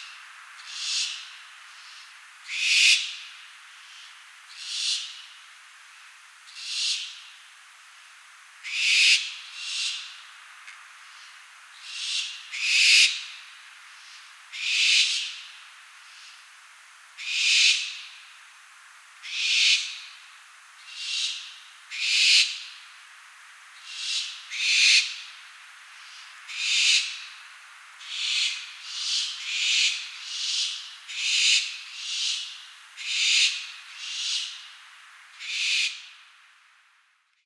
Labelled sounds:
American Barn Owl (Tyto furcata)
- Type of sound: call